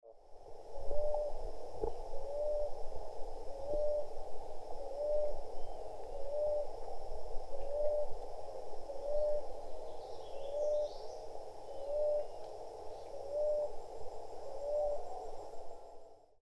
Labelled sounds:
Common Ground Dove (Columbina passerina)
- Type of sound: song
- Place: La Paz, El Salvador
- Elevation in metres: 0
- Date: 2017-02-09 11:00